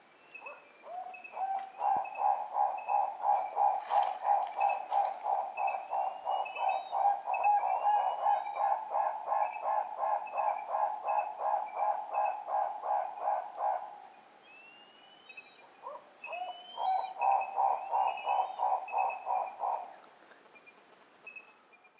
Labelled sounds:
Guinea Turaco (Tauraco persa)
- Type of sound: song
- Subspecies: persa
- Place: Forêt de la Lama, Benin
- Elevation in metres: 70
- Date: 2016-12-04 11:00
- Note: Syn. Green Turaco